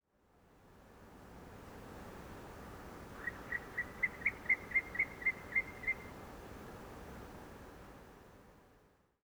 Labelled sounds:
Asian Koel (Eudynamys scolopaceus)
- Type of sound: call
- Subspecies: chinensis
- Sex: female
- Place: Tianlin Community, Shanghai, China
- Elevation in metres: 10
- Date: 2023-06-08 00:03